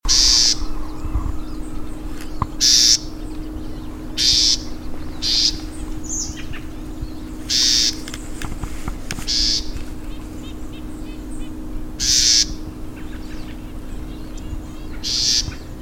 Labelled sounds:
Bewick's Wren (Thryomanes bewickii)
- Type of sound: call
- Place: Rocky Point Bird Observatory, Metchosin, Vancouver Island, BC, Canada
- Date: 2012-07-24 08:00
- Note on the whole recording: adult; good quality Recorded on a Marantz PMD661 recorder using a Sennheiser ME66 microphone